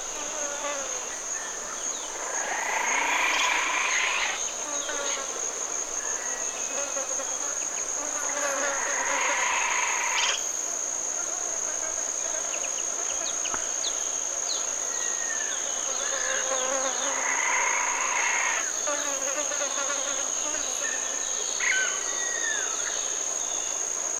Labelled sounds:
Woodford's Rail (Hypotaenidia woodfordi)
- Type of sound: call